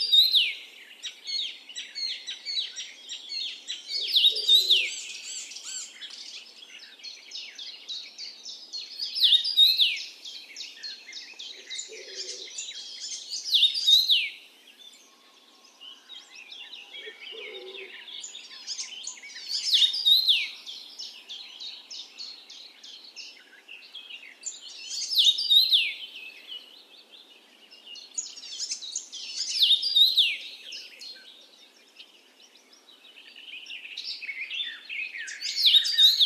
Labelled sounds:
Common Rosefinch (Carpodacus erythrinus)
- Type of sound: song